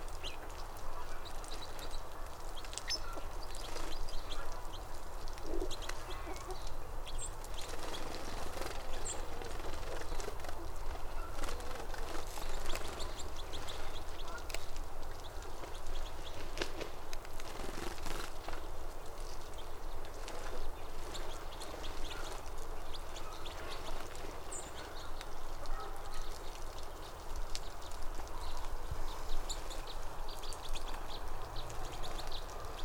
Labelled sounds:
Red Crossbill (Loxia curvirostra)